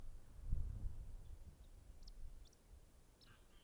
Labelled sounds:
Eurasian Woodcock (Scolopax rusticola)
- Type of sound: nocturnal flight call
- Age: adult
- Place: Kinloch, Isle of Rum, Scotland, United Kingdom
- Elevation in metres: 10
- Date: 2021-04-02 21:37